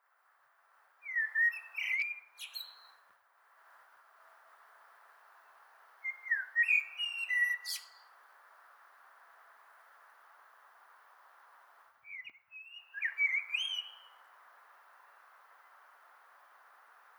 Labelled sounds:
Common Blackbird (Turdus merula)
- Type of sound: song
- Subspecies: merula
- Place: Tentoonstellingswijk, Antwerpen, Antwerpen, Belgium
- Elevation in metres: 10
- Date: 2019-08-05 05:30